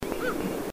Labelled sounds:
Ruff (Calidris pugnax)
- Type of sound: flight call
- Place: Biebrza river, Poland
- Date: 2010-04-26 11:00
- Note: after flush male